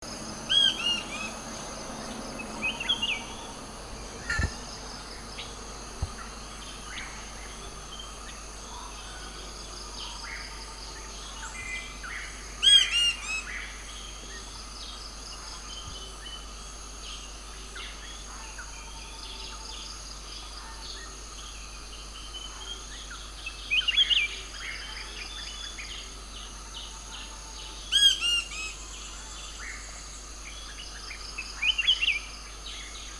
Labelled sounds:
Crimson-winged Woodpecker (Picus puniceus)
- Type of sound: call
- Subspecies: observandus
- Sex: male
- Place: Banding Dam area, logging road, Perak, Malaysia
- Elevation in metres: 320
- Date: 2010-07-17 09:40